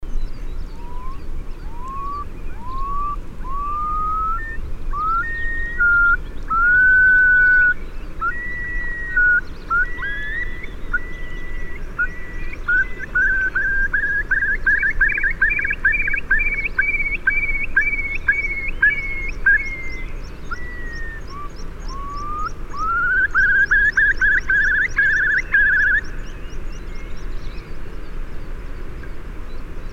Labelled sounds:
Eurasian Curlew (Numenius arquata)
- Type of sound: call, flight call, song
- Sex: male
- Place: Dervaig, Argyll and Bute, Scotland, United Kingdom
- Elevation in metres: 0
- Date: 2009-04-27 20:39
- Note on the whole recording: Curlew soundscape ... parabolic ... then greylags fly in